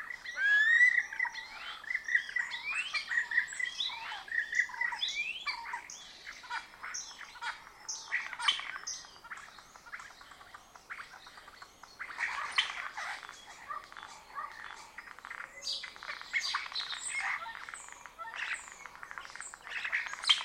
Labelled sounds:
Common Starling (Sturnus vulgaris)
- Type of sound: song